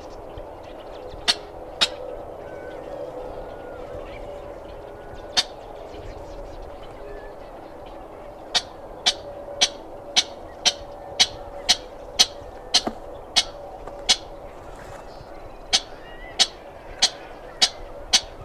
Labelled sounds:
Ridgway's Rail (Rallus obsoletus)
- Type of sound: call